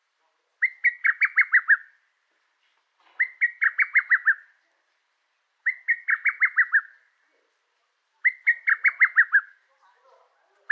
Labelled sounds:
Lesser Cuckoo (Cuculus poliocephalus)
- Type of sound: song
- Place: Emei Shan, Sichuan, China
- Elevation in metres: 1650
- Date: 2001-05-17 09:30
- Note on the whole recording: Evergreen broadleaf forest. Normalised, 8dB NR, 24dB HP 800Hz